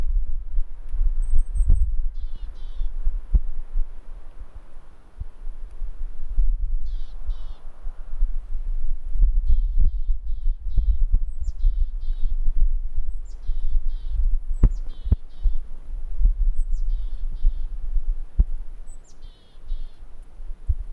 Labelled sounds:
Willow Tit (Poecile montanus)
- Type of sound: call
- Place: Labergement-Sainte-Marie, Doubs, Bourgogne-Franche-Comté, France
- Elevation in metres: 850
- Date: 2021-03-17 18:30